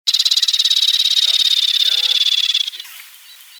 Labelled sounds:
Madagascar Grebe (Tachybaptus pelzelnii)
- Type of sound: song
- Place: Bemenavika, Madagascar
- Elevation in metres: 1700
- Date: 2012-10-16